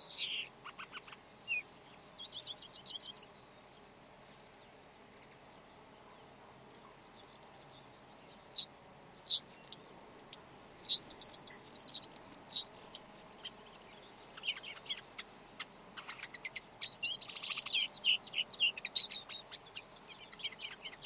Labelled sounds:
Red-backed Shrike (Lanius collurio)